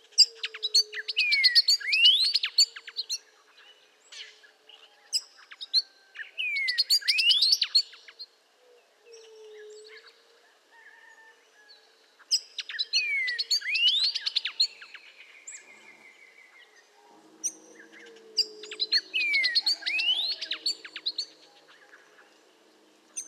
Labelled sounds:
Cinnamon-bellied Saltator (Saltator grandis)
- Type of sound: duet